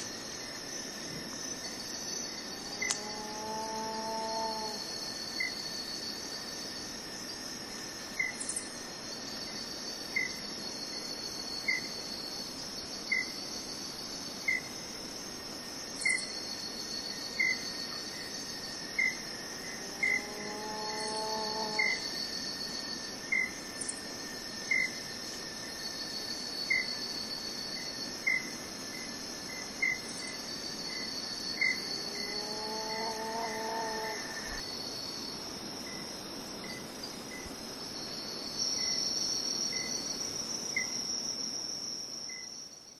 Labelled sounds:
Rufescent Tiger Heron (Tigrisoma lineatum)
- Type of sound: Dawn song